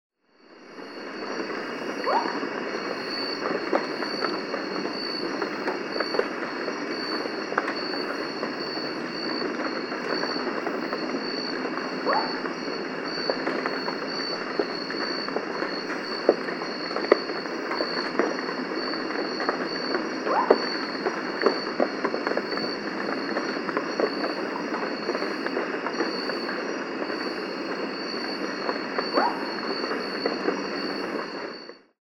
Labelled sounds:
Sunda Scops Owl (Otus lempiji)
- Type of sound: song
- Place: Rainforest Discovery Center, Sepilok, Sabah, Borneo, Malaysia
- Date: 2017-02-11 06:00